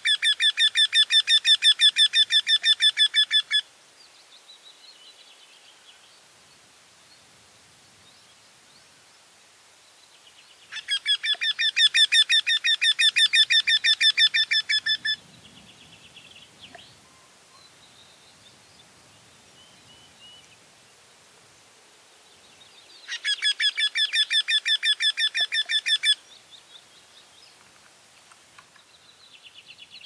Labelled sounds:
Eurasian Wryneck (Jynx torquilla)
- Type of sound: song